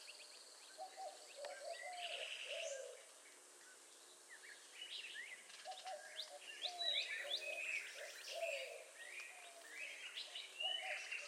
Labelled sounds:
Streak-backed Oriole (Icterus pustulatus)